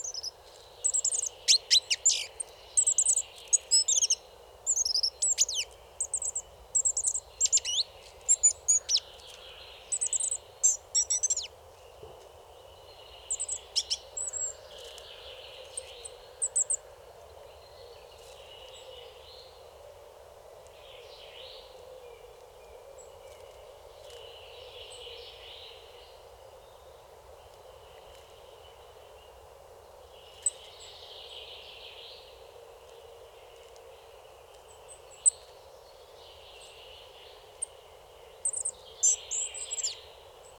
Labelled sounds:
Goldcrest (Regulus regulus)